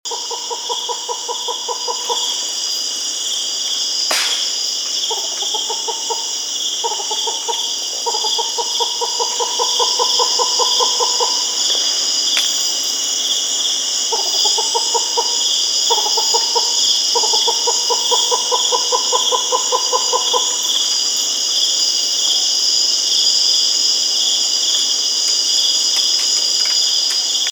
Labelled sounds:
Andaman Scops Owl (Otus balli)
- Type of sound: song
- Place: Chidiya Tapu (KM2), South Andaman, Andaman and Nicobar Islands, India
- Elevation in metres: 80
- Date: 2015-01-02 16:30
- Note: Clear night 3/4 moon